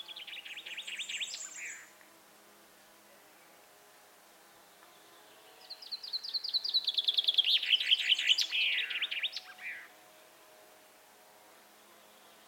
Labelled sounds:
Common Chaffinch (Fringilla coelebs)
- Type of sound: song